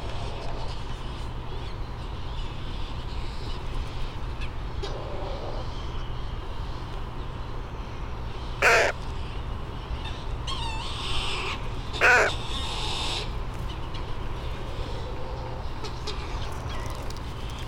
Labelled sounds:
Bonin Petrel (Pterodroma hypoleuca)